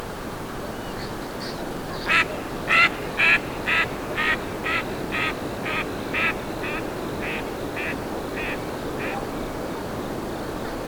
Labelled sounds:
Mallard (Anas platyrhynchos)
- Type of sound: flight call
- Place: Santa Maria (near Tavira), Tavira, Faro, Portugal
- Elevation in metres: 0
- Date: 2019-03-23 19:09
- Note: Gravador / Recorder - Zoom H1n - BOYA BY-MM1 Gravação feita em zona de salinas. / Recording made in salinas zone